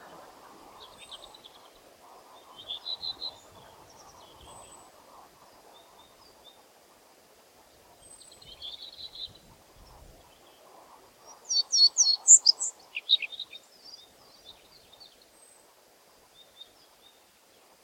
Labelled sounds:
Semicollared Flycatcher (Ficedula semitorquata)
- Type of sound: song